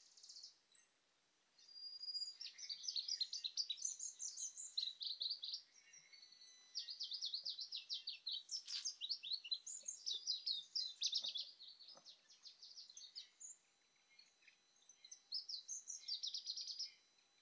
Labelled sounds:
Pallas's Leaf Warbler (Phylloscopus proregulus)
- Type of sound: song